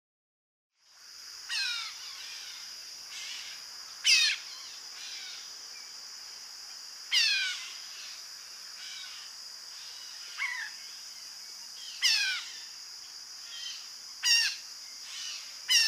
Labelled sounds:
Grey Catbird (Dumetella carolinensis)
- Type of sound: call
- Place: Orlando Wetlands, Christmas, Orange County, Florida, United States
- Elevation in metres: 0
- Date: 2013-10-14 08:31